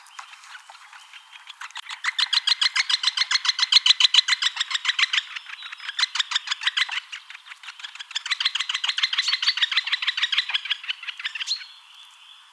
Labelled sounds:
Middle Spotted Woodpecker (Dendrocoptes medius)
- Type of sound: alarm call, call
- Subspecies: medius
- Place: Plänterwald, Berlin, Germany
- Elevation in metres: 60
- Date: 2013-03-30 10:29
- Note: excitement calls of a pair attracted by playback